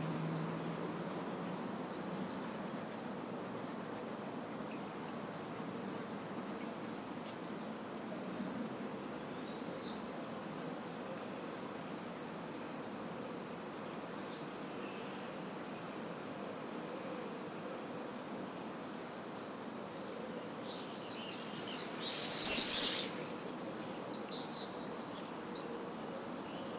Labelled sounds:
Common Swift (Apus apus)
- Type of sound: call